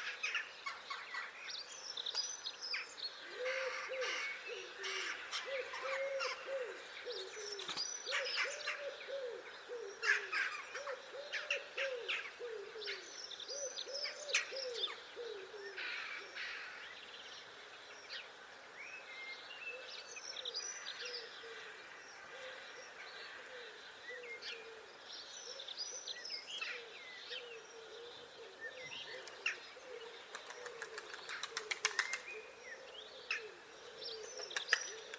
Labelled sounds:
Dunnock (Prunella modularis)
- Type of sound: song